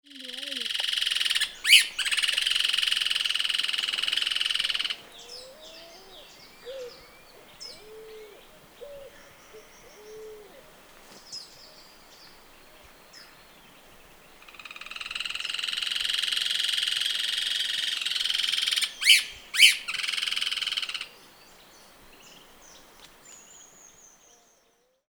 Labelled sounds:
Pale-browed Treehunter (Cichlocolaptes leucophrus)
- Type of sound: canto
- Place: Mata dos Caetés, Vargem Alta-ES, Espírito Santo, Brazil
- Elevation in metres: 940
- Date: 2017-07-13 07:50